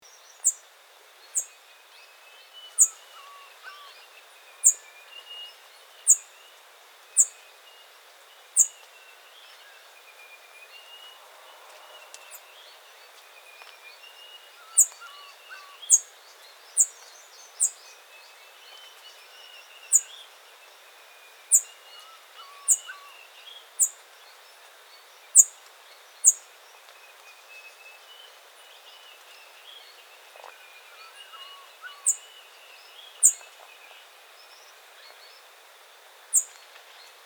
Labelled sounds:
Pale-headed Brushfinch (Atlapetes pallidiceps)
- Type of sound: call
- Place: Reserva Yunguilla, Azuay, Ecuador
- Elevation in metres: 1600
- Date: 2007-12-16 07:30
- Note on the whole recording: calls from a pair of birds eating fruit in a small tree